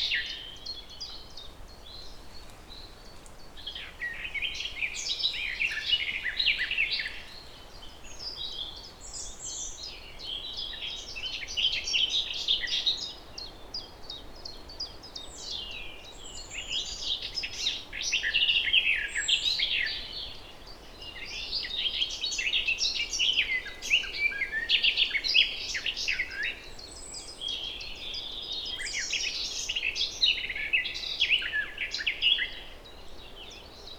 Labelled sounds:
Garden Warbler (Sylvia borin)
- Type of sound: song